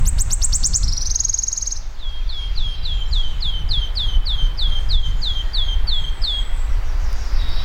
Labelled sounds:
Wood Warbler (Phylloscopus sibilatrix)
- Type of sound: song
- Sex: male
- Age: adult
- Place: Saint-Hubert, Luxembourg, Wallonie, Belgium
- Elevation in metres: 320
- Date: 2021-05-12 13:00